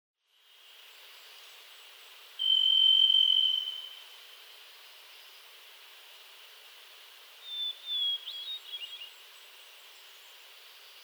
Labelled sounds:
Varied Thrush (Ixoreus naevius)
- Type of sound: song
- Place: Glacier National Park (west side), Montana, United States
- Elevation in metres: 1000
- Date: 2011-06-02 07:45